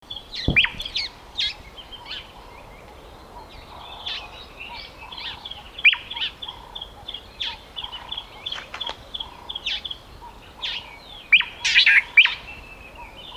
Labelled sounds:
Crimson-breasted Shrike (Laniarius atrococcineus)
- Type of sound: call
- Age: adult
- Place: Armika along Vetriver, Wesselsbron, Free State, South Africa
- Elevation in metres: 1300
- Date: 2020-10-22 16:30